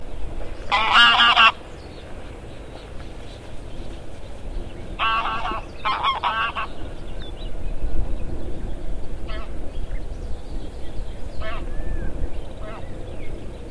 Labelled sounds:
Greylag Goose (Anser anser)
- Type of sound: flight call
- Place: Kijfhoek, Meijendel, Zuid-Holland, Netherlands
- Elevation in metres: 0
- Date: 2012-05-20 8:30
- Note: two individuals flying over the dunes